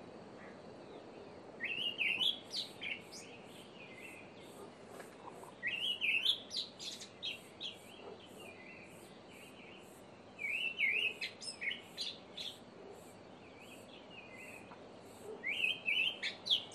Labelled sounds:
Olive Thrush (Turdus olivaceus)
- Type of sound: song